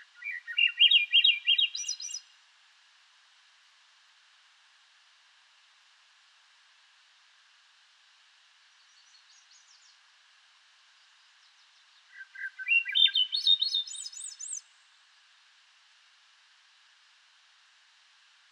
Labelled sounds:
Swainson's Thrush (Catharus ustulatus)
- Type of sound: song